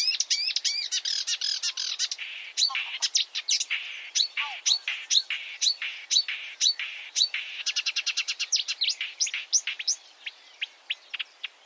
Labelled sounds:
Marsh Warbler (Acrocephalus palustris)
- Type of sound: song